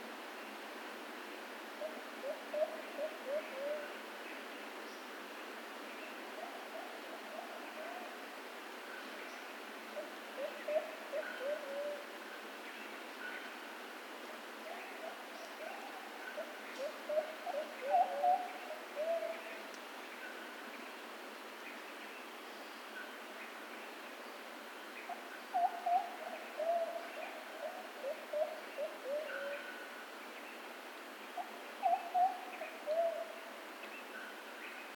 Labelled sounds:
Plumbeous Pigeon (Patagioenas plumbea)
- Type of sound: song